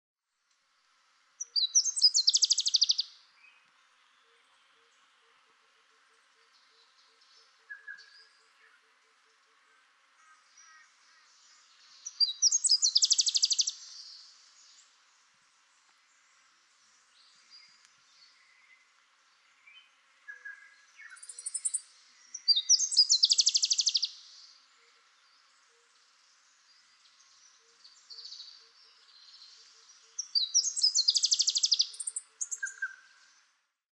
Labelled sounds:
Variable Sunbird (Cinnyris venustus)
- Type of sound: song
- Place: Harenna Forest, Ethiopia
- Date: 2015-12-12 10:00